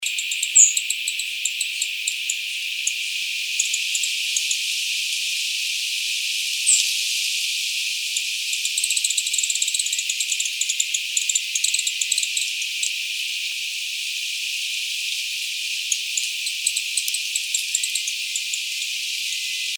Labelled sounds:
Purple-throated Sunangel (Heliangelus viola)
- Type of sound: flight call
- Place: Llama, Cajamarca, Peru
- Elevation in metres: 2500
- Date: 2003-09-01 06:30